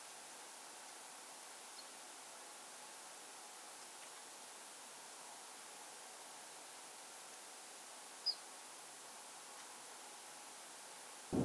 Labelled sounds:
Ortolan Bunting (Emberiza hortulana)
- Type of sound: flight call, nocturnal flight call
- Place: Ida Gerhard, Netherlands
- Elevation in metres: 10
- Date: 2021-09-03 01:57